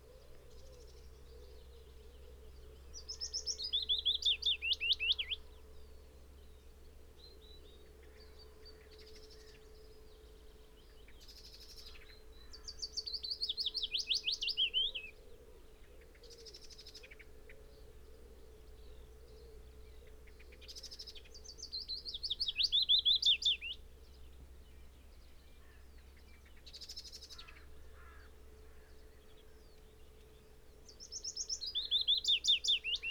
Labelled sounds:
Willow Warbler (Phylloscopus trochilus)
- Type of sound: song